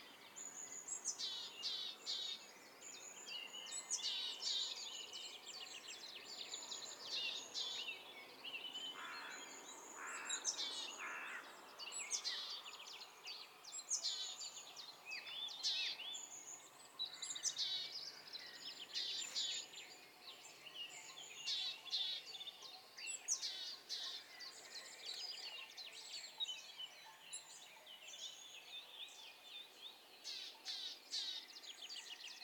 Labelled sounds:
Willow Tit (Poecile montanus)
- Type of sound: call